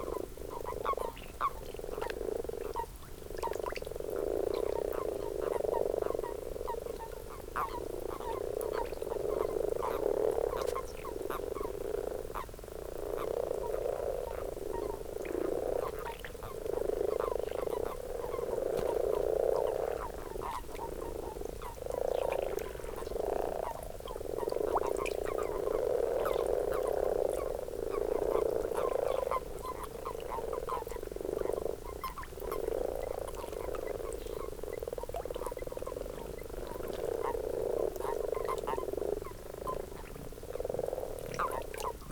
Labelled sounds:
Common Frog (Rana temporaria)
- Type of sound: advertisement call